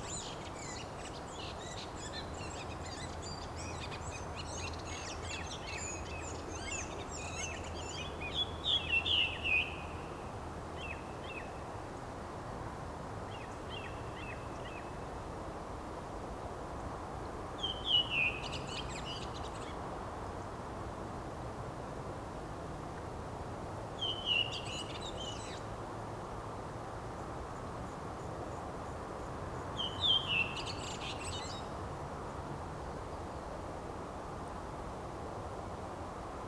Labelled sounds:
Redwing (Turdus iliacus)
- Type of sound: song